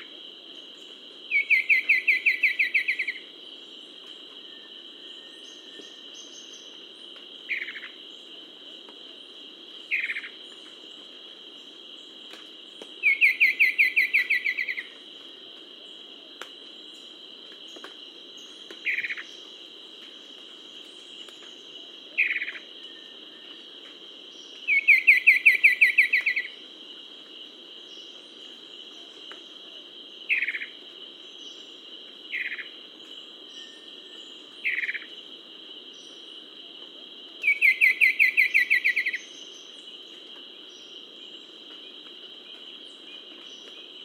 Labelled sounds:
Bicolored Antvireo (Dysithamnus occidentalis)